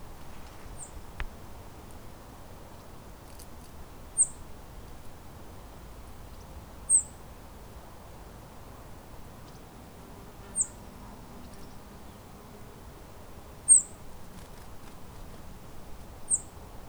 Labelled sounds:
Rock Bunting (Emberiza cia)
- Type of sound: call